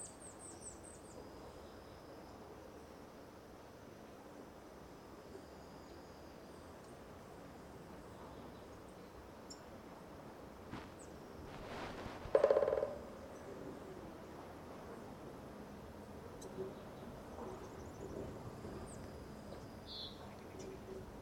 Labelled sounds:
Guayaquil Woodpecker (Campephilus gayaquilensis)
- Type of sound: drumming